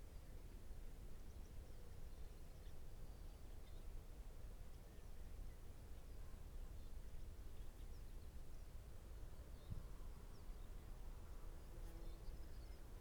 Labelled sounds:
Eurasian Skylark (Alauda arvensis)
- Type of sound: call